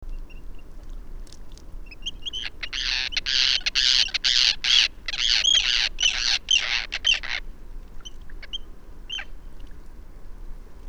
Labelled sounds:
Arctic Tern (Sterna paradisaea)
- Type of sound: flight call
- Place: Svalbard, Norway
- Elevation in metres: 0
- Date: 2007-07-05